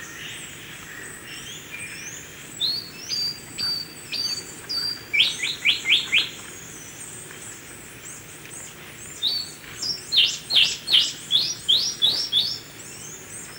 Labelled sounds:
White-rimmed Brushfinch (Atlapetes leucopis)
- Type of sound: song